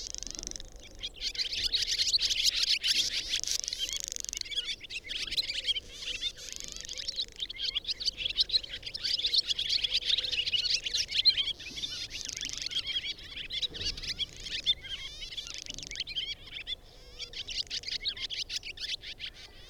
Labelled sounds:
Barn Swallow (Hirundo rustica)
- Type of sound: song